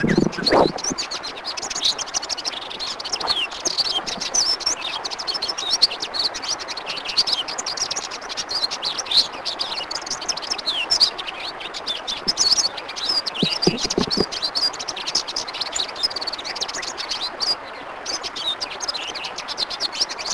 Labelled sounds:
Yellow-bellied Siskin (Spinus xanthogastrus)
- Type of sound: song
- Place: San Isidro - Andes, Venezuela
- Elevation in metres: 1500